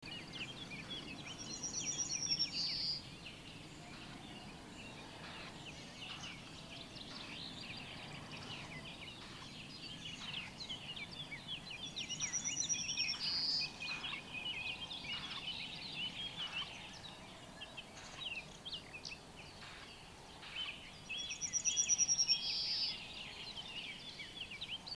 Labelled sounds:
Yellowhammer (Emberiza citrinella)
- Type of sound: song
- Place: St Guillaume, France
- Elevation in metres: 820
- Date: 2011-06-15 8:00